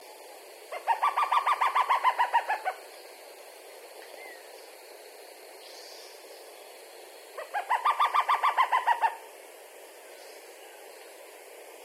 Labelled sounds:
Lattice-tailed Trogon (Trogon clathratus)
- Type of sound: song
- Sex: male
- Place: Kakintú, Chiriqui, Panama
- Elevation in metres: 1100
- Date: 2011-01-04